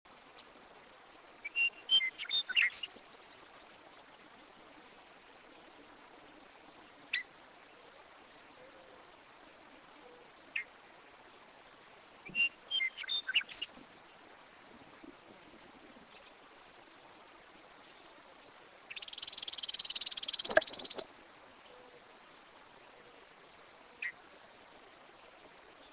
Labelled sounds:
Western Meadowlark (Sturnella neglecta)
- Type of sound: call, song
- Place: s. of Esparto, Yolo County, CA, United States
- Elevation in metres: 90
- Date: 2011-04-21 08:30